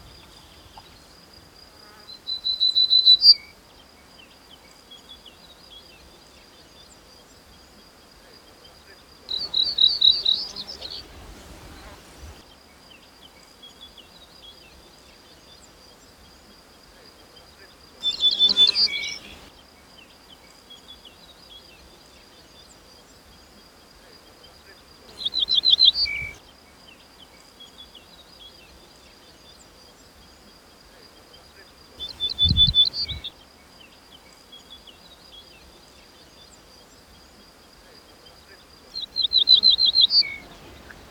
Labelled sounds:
Ortolan Bunting (Emberiza hortulana)
- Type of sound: song